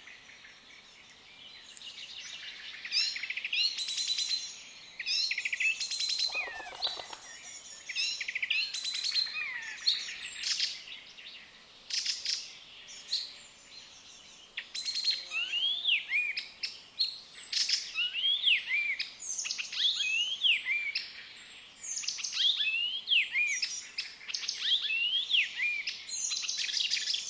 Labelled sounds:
Icterine Warbler (Hippolais icterina)
- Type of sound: song